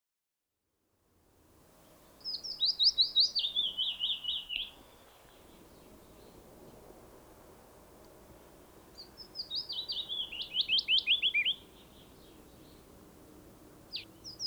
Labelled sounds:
Willow Warbler (Phylloscopus trochilus)
- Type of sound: song
- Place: Helgøya, Ringsaker, Hedmark, Norway
- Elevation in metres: 280
- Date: 2018-05-06 17:30